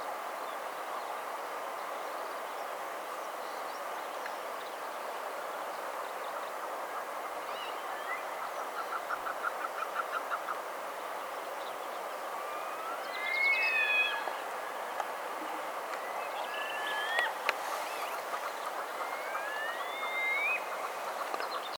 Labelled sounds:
Altai Snowcock (Tetraogallus altaicus)